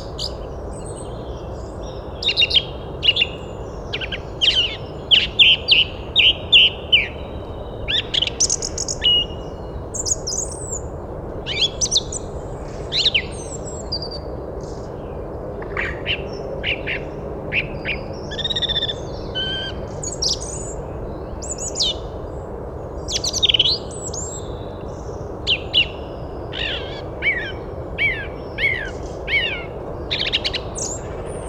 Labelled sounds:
Song Thrush (Turdus philomelos)